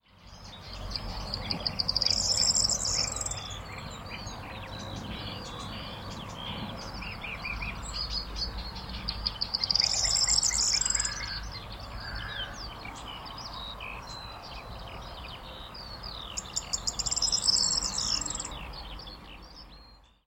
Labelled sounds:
Corn Bunting (Emberiza calandra)
- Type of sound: song
- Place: Berlin, Berlin, Germany
- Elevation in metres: 70
- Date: 2008-04-30 00:00